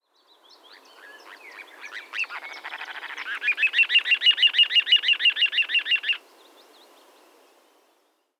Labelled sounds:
Little Ringed Plover (Charadrius dubius)
- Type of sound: song
- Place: Gmina Wyry (near Wyry), Powiat mikołowski, śląskie, Poland
- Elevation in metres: 260
- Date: 2020-05-07 18:30